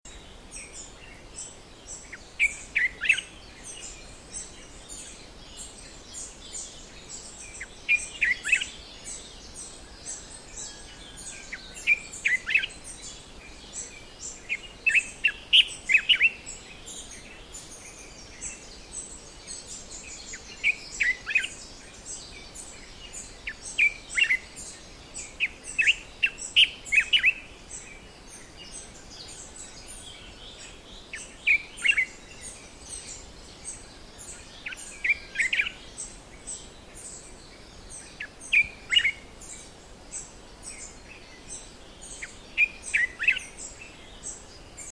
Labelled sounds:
Common Bulbul (Pycnonotus barbatus)
- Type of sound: call, song
- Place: Jinka Lodge, S. Omo, Ethiopia
- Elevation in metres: 1383
- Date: 2010-02-08